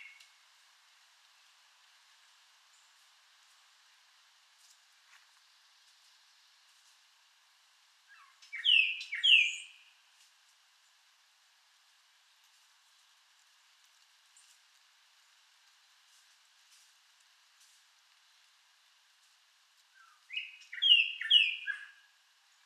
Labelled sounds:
Blue Mockingbird (Melanotis caerulescens)
- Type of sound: song